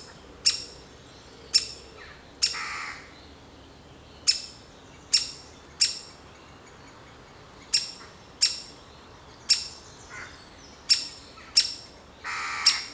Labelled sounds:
Great Spotted Woodpecker (Dendrocopos major)